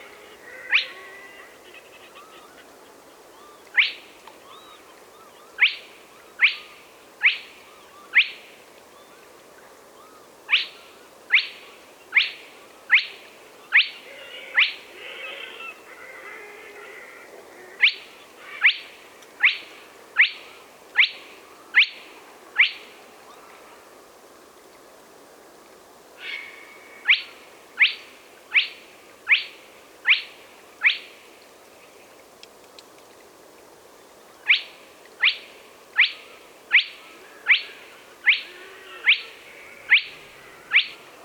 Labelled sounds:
Spotted Crake (Porzana porzana)
- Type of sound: song